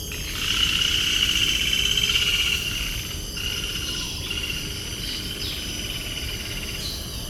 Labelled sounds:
Common Flameback (Dinopium javanense)
- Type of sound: call
- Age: adult
- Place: Pulau Ubin, Singapore
- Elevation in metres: 0
- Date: 2021-07-24 08:53